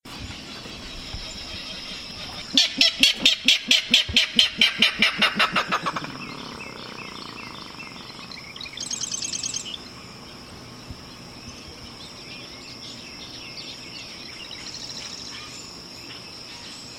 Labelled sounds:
Clapper Rail (Rallus crepitans)
- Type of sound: call
- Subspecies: crepitans
- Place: Skidaway Island, Chatham County, GA USA, United States
- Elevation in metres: 0
- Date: 2014-05-24 06:30
- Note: No filtering of this recording. It clipped and I reduced the volume. Most if not all the frequency range of the call should be intact. The single outburst of sound in this all too short recording features a growl at the end of the vocalization I have never noticed in recordings or in the saltmarsh in spite of hearing these birds regularly for over a decade